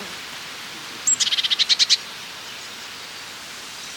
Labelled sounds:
Azure Tit (Cyanistes cyanus)
- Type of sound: call
- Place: Aĺšany, Stolinski rajon, Brest Region, Belarus
- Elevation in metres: 130
- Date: 2019-05-19 12:30
- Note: single call near nest from Aĺšany Area, coordinates are NOT the exact location!